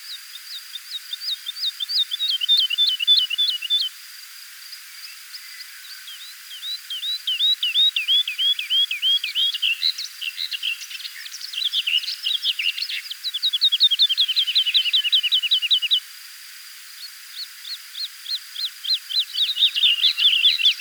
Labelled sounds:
Woodlark (Lullula arborea)
- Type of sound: song